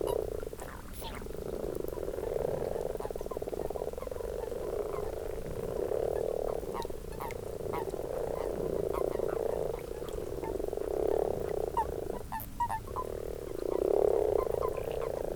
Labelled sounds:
Common Frog (Rana temporaria)
- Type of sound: advertisement call